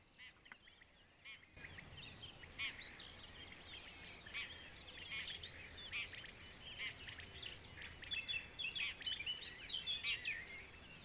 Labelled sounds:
Red-backed Shrike (Lanius collurio)
- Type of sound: call
- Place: St Guillaume, France
- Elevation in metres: 824
- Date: 2011-05-25 8:00